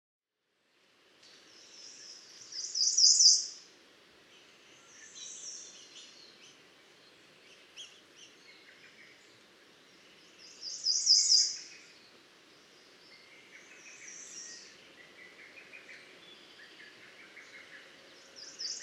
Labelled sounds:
Ijima's Leaf Warbler (Phylloscopus ijimae)
- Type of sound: song
- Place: Tairo-Ike, Miyakejima, Japan
- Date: 2015-05-21 10:00